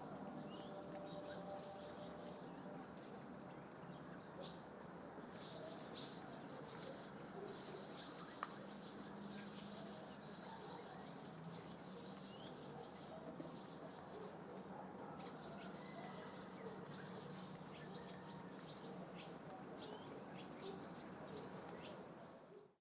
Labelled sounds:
Chipping Sparrow (Spizella passerina)
- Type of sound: call